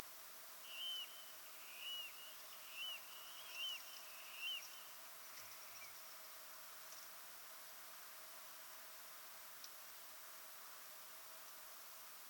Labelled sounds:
Water Rail (Rallus aquaticus)
- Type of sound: call, song
- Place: Île-de-Sein, Finistère, Bretagne, France
- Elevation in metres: 0
- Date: 2021-09-25 08:30